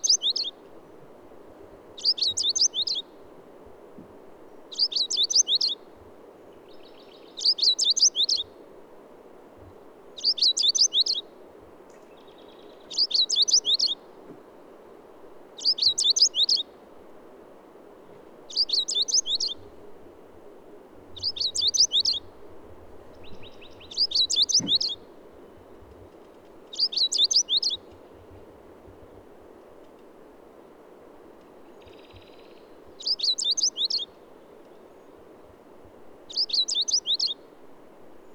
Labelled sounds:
Long-tailed Rosefinch (Carpodacus sibiricus)
- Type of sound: song